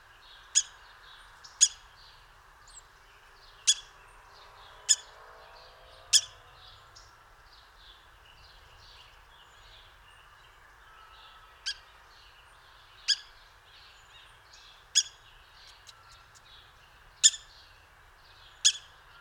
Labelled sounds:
Canyon Towhee (Melozone fusca)
- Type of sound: call